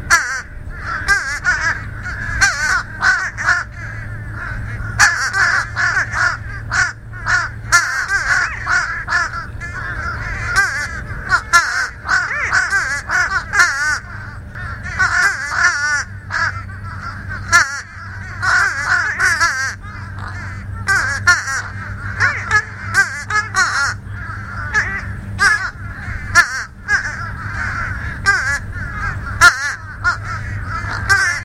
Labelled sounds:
Fish Crow (Corvus ossifragus)
- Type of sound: call